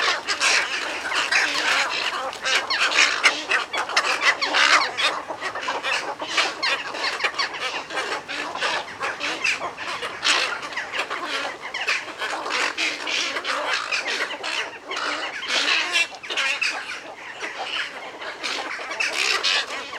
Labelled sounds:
Western Cattle Egret (Bubulcus ibis)